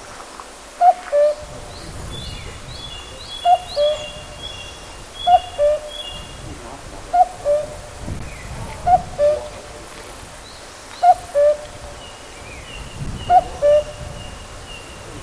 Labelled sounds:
Common Cuckoo (Cuculus canorus)
- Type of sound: song